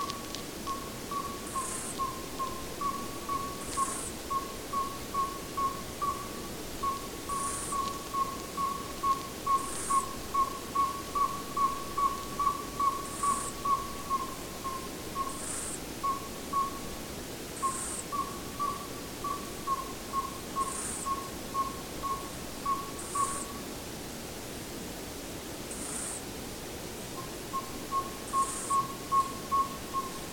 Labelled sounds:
Northern Saw-whet Owl (Aegolius acadicus)